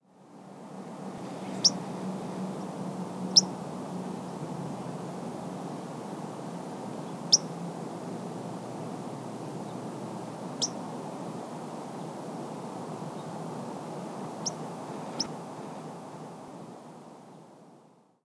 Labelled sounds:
White-crowned Sparrow (Zonotrichia leucophrys)
- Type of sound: call
- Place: Embudito Trail, Albuquerque, Bernalillo County, New Mexico, United States
- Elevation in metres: 1900
- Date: 2017-11-02 14:40
- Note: Recorded with Marantz PMD 661 and Sennheiser ME 66